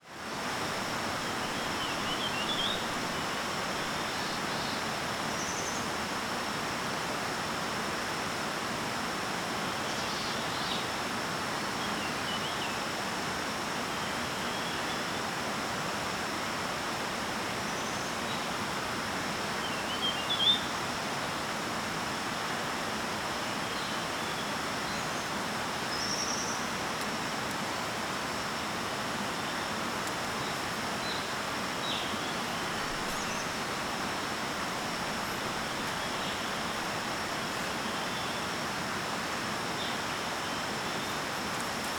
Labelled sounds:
Dusky Fulvetta (Schoeniparus brunneus)
- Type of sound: song
- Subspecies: brunneus
- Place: Taiwan, Hualien County, Taiwan Province
- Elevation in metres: 380
- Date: 2013-04-17 06:32